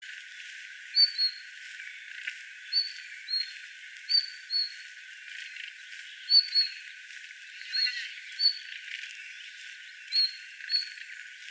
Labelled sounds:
Thrush Nightingale (Luscinia luscinia)
- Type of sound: alarm call
- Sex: female, male
- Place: Cheboksary, gorod Cheboksary, Республика Чувашская - Чувашия, Russian Federation
- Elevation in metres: 190
- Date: 2014-06-13 09:00